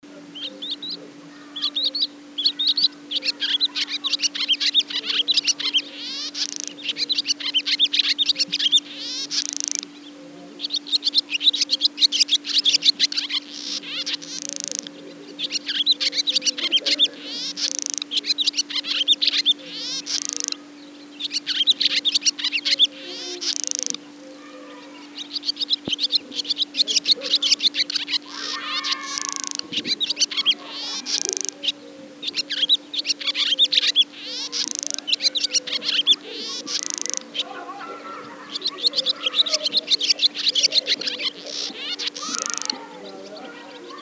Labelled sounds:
Barn Swallow (Hirundo rustica)
- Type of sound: song
- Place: Urszulin (near Zabrodzie), Włodawa County, Lublin Voivodeship, Poland
- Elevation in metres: 170
- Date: 2013-05-19 18:20
- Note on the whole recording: Sitting bird, probably lonely male, sound of playing children in village, and low noise of some kind compressor